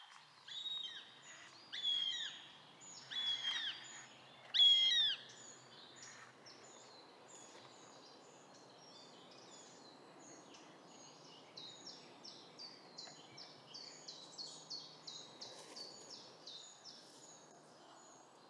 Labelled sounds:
Northern Goshawk (Accipiter gentilis)
- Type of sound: begging call
- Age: juvenile
- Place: Brumunddal, Langodden, Furnesfjorden, Norway
- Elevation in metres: 120
- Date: 2023-07-14 13:55